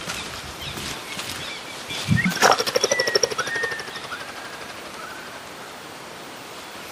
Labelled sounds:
Red-winged Tinamou (Rhynchotus rufescens)
- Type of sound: flight call
- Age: adult
- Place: Reserva do Setor Sítio de Recreio Caraíbas-Goiânia, Goiás, Brazil
- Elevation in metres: 750
- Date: 2020-09-24 15:57